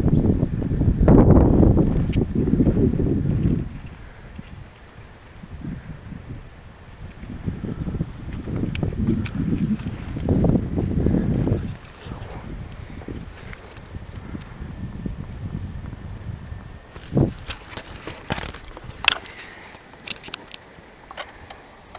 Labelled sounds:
Scarlet-collared Flowerpecker (Dicaeum retrocinctum)
- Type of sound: song